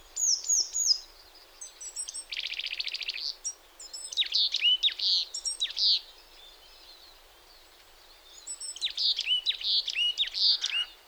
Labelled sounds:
Willow Tit (Poecile montanus)